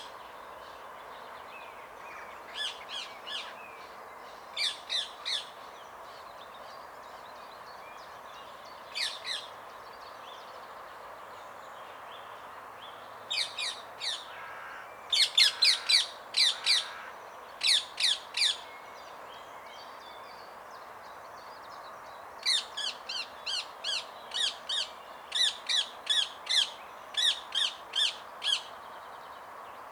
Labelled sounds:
Rose-ringed Parakeet (Psittacula krameri)